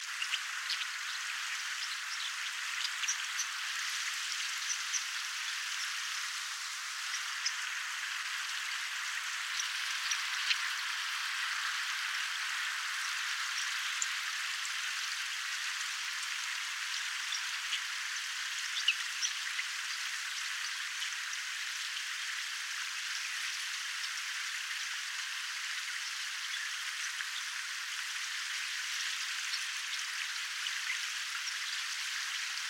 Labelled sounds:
White-throated Dipper (Cinclus cinclus)
- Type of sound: song
- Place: Kvaløysletta, Tromsø, Troms, Norway
- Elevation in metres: 1
- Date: 2017-03-01 11:00
- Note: Singing from icy edge of river ab. 55 meters distance, Telinga Pro-x and Zoom H5